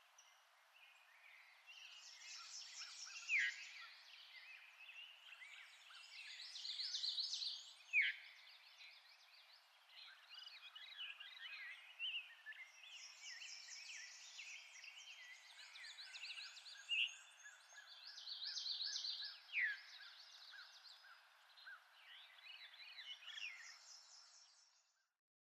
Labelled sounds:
Veery (Catharus fuscescens)